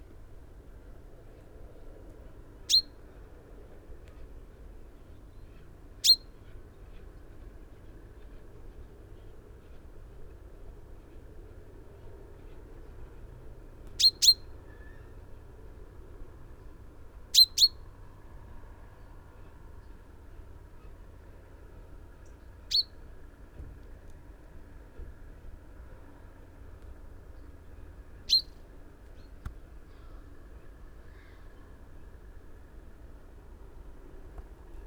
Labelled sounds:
Common Chaffinch (Fringilla coelebs)
- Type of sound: call
- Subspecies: coelebs
- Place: Ryedale District (near Helperthorpe), North Yorkshire, England, United Kingdom
- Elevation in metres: 80
- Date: 2022-01-13 08:34